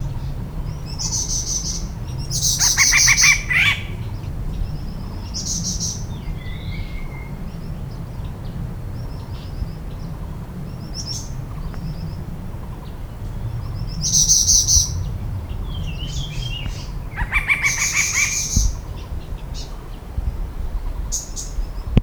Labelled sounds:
Maroon Oriole (Oriolus traillii)
- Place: 四坎水, Taiwan
- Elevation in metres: 340
- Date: 2024-01-14 08:44